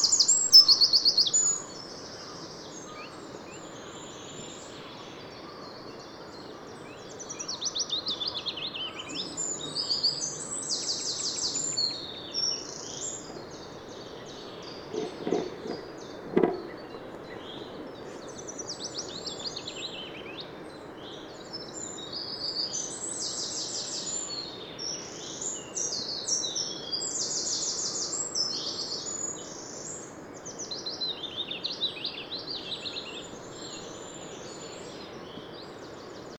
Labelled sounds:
Eurasian Wren (Troglodytes troglodytes)
- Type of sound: song